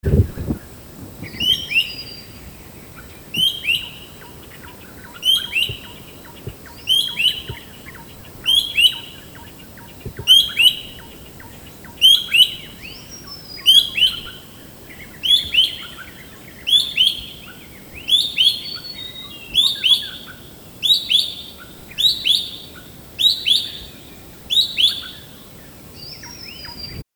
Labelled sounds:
Malaysian Hawk-Cuckoo (Hierococcyx fugax)
- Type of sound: call
- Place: Keningau, Bahagian Pedalaman, Sabah, Malaysia
- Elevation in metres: 950
- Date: 2019-02-24 07:30
- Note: Recorder: Zoom H5 Microphone: Zoom SSH-6 Stereo Condenser